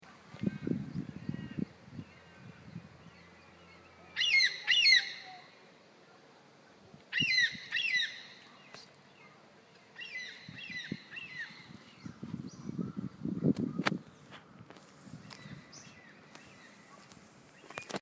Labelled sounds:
Baudin's Black Cockatoo (Zanda baudinii)
- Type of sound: flight call
- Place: Lesmurdie Club, Australia
- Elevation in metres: 280
- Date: 2014-01-25 18:30
- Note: Single individual flying directly over the top of me, with other individuals in the surrounding region